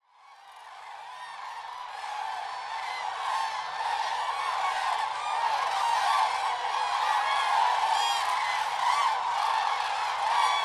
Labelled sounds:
Common Crane (Grus grus)
- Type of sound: call
- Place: Hornborgarsjön, Västergötland, Sweden
- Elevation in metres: 120
- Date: 2022-04-17 05:30